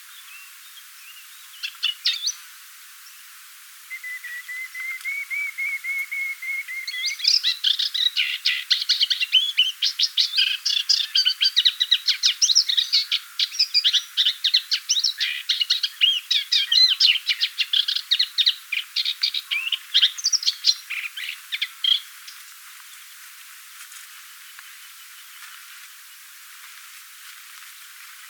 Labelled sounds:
Moustached Warbler (Acrocephalus melanopogon)
- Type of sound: song